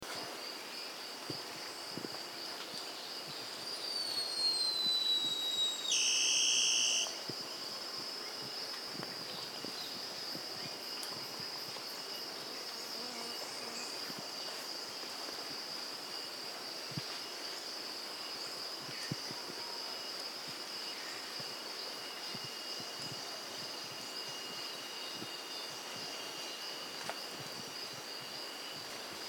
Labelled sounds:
Sharpbill (Oxyruncus cristatus)
- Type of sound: song
- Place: Along trail to Santeni Valley, Ucayali Region, Peru
- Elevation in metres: 1400
- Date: 2013-09-29 10:05
- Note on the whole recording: Brilliant! Grr...bird not seen, too hidden in canopy above us...Coordinates exact. Intervals not shortened: for the impatient songs are at 0:03, 0:33 and 1:12. Highpass 250Hz, volume up